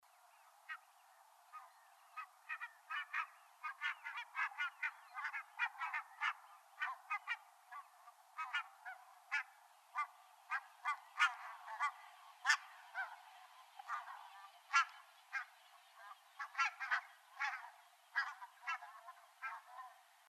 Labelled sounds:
Barnacle Goose (Branta leucopsis)
- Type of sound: call
- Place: Elwick, Lindisfarne, Northumberland, United Kingdom
- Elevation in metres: 13
- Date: 2012-10-21 07:45